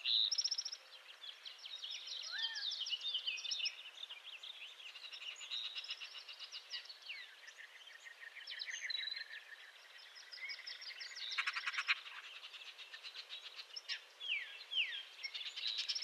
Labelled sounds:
Bullock's Oriole (Icterus bullockii)